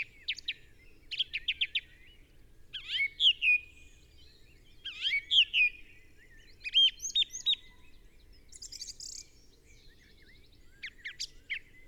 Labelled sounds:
Song Thrush (Turdus philomelos)
- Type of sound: song